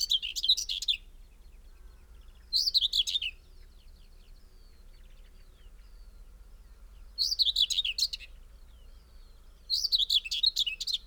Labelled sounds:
Common Whitethroat (Curruca communis)
- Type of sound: song